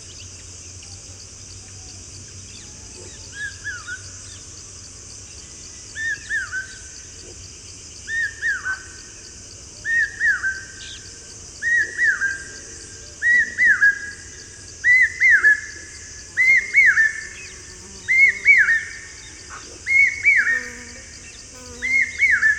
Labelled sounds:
Common Hawk-Cuckoo (Hierococcyx varius)
- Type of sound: song